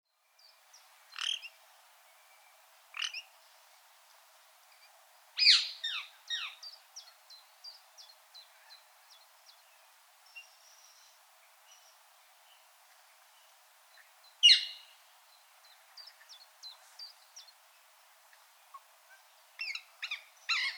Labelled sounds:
Rose-ringed Parakeet (Psittacula krameri)
- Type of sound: call, song
- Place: Waalsdorpervlakte, Meijendel, Wassenaar, ZH, Netherlands
- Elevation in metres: 3
- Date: 2014-03-24 08:55